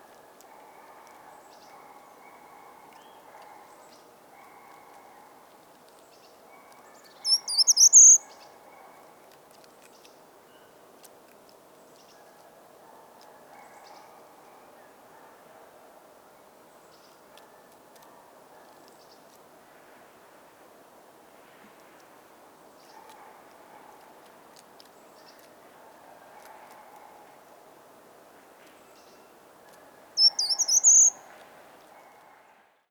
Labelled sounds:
Short-toed Treecreeper (Certhia brachydactyla)
- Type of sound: song